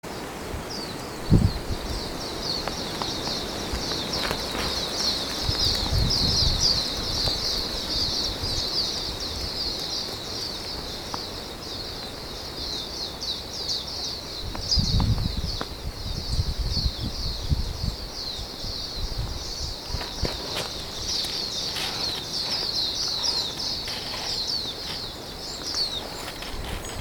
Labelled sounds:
Chestnut-flanked White-eye (Zosterops erythropleurus)
- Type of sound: flight call
- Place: Khasanskiy rayon, Primorskiy kray, Russian Federation
- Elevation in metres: 130
- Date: 2015-05-14 08:00